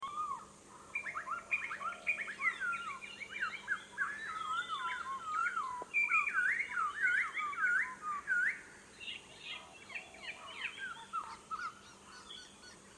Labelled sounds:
Chestnut-backed Laughingthrush (Pterorhinus nuchalis)
- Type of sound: song
- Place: Digboi Oil Field, Assam, India
- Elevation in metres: 180
- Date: 2019-04-13 07:27